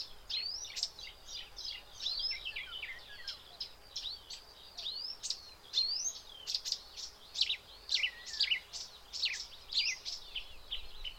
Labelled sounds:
Marsh Warbler (Acrocephalus palustris)
- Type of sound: song